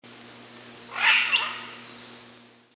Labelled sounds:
Scarlet Macaw (Ara macao)
- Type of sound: call
- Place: Cristalino Jungle Lodge, MT, Brazil
- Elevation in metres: 250
- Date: 1997-09-05 08:48
- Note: Castanheiras trail. Terra firme forest